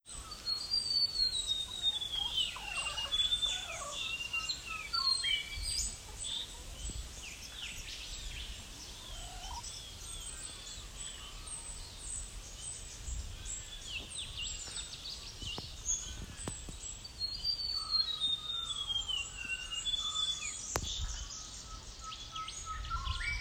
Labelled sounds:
White-throated Gerygone (Gerygone olivacea)
- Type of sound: song
- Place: Gapsted, Alpine Shire, Victoria, Australia
- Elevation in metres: 240
- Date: 2022-10-24 08:30
- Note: Sound at beginning and at about 17 seconds. 4- 5 seconds duration. height approx 20 - 30 feet. unseen. one person identified it as common male blackbird, but we have not heard this before among our large blackbird population. thx and good luck